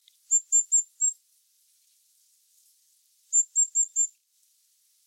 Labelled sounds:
Common Firecrest (Regulus ignicapilla)
- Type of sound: call
- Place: Bloemendaal, Bloemendaal, North Holland, Netherlands
- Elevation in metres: 10
- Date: 2012-11-17 10:00